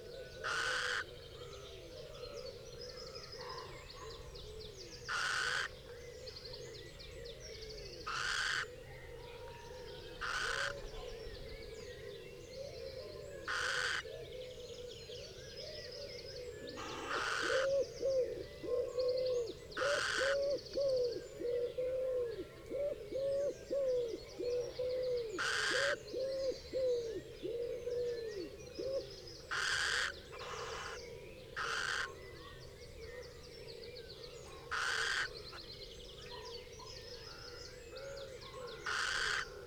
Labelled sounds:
Little Owl (Athene noctua)
- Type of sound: call